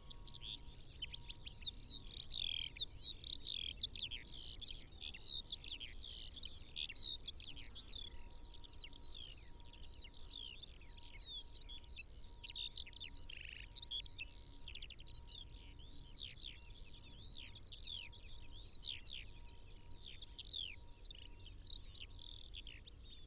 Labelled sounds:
Eurasian Skylark (Alauda arvensis)
- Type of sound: song